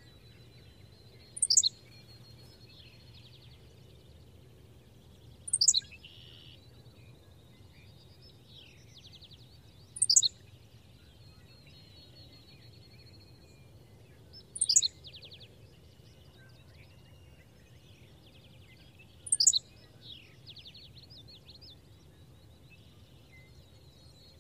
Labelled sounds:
Henslow's Sparrow (Centronyx henslowii)
- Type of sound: song